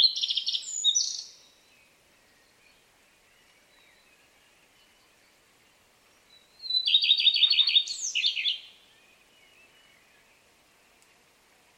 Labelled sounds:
Common Redstart (Phoenicurus phoenicurus)
- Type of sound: song